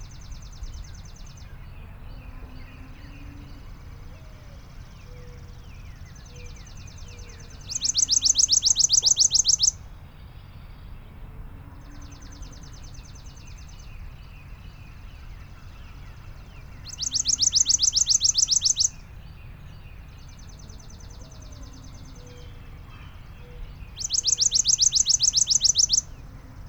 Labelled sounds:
Chipping Sparrow (Spizella passerina)
- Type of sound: song
- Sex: male
- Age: adult
- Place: Lake Arrowhead, Page County, Virginia, United States
- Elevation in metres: 340
- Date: 2024-03-28 08:12